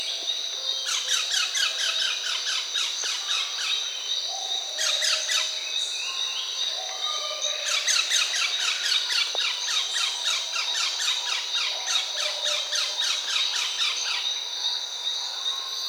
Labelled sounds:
Olive Tanager (Chlorothraupis frenata)
- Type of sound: call
- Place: Serranía Sadiri, Madidi NP, La Paz, Bolivia
- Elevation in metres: 900
- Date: 2017-11-07 07:00
- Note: Low-pass filtered at 400 Hz